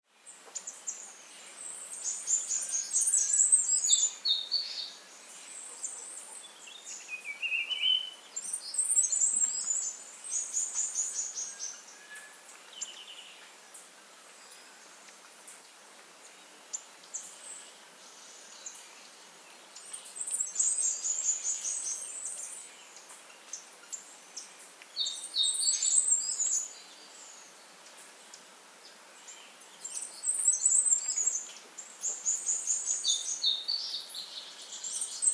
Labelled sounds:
Mountain Wren (Troglodytes solstitialis)
- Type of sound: call
- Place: Reserva Rio Blanco, Aguas de Manizales, Manizales, Colombia
- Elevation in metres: 2200
- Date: 2017-02-02 10:01